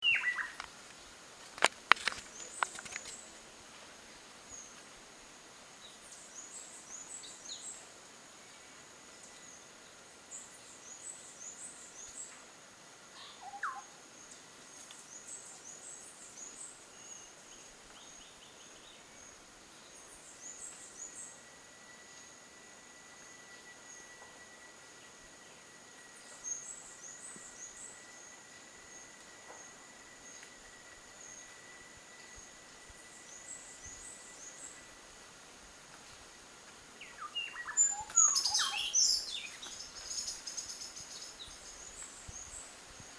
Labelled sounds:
Black-bellied Wren (Pheugopedius fasciatoventris)
- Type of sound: song
- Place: Vegachí, Antioquia, Colombia
- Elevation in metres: 900
- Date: 2016-03-09 07:30
- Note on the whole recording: One individual on the ground of secondary vegetation. It was highly active vocally during the morning. Recording distance was 8 meters. In the place were also seen Microcerculus marginatus and Ramphocaenus melanurus, but I could’t obtain good recordings of them